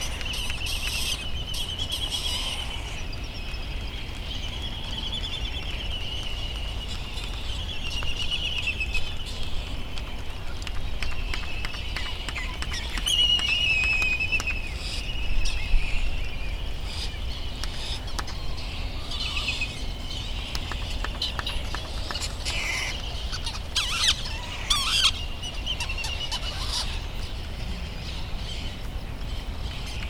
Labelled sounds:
Laysan Albatross (Phoebastria immutabilis)